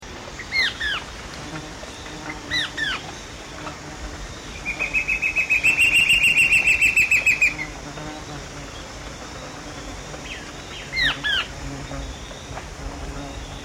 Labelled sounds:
Western Fire-eye (Pyriglena maura)
- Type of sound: alarm call, song
- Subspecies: hellmayri
- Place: Serranías Beu & Chepete, Pilón Lajas Biosphere R., La Paz, Bolivia
- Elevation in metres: 750
- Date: 1998-09-17 11:14
- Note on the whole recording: A female gave the calls. At 1200 - 1300 m